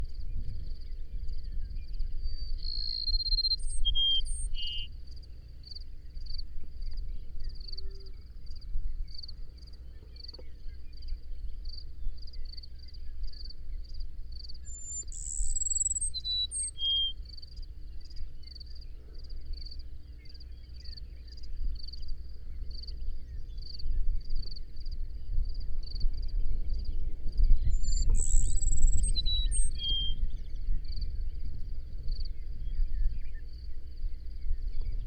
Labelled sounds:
Cassin's Sparrow (Peucaea cassinii)
- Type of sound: song
- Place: Smoky Valley Ranch s. of Oakley, Logan County, Kansas, United States
- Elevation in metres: 850
- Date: 2018-06-24 08:05
- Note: A single adult-plumaged bird, with observed fledgling in the area, singing from atop a yucca plant. The last recorded song was a flight song from the yucca to the ground. The habitat was dominated by yucca and sand-sage with a grassy base layer. Not a flat location but fingers of gullies characterized this spot, creating many high and low spots. The sparrow did not show preference for high or low spots it seemed